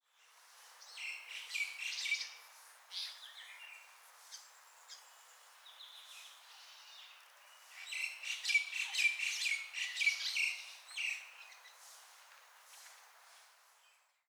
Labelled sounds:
Common Myna (Acridotheres tristis)
- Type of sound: call
- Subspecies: tristis
- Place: Dushanbe, Nohijahoi tobei çumhurī, Tajikistan
- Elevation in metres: 800
- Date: 2022-06-13 09:00